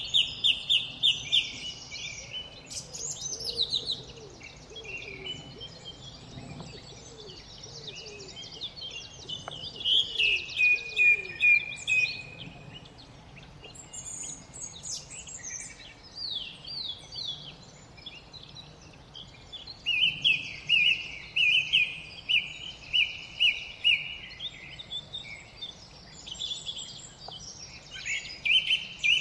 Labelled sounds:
Song Thrush (Turdus philomelos)
- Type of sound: song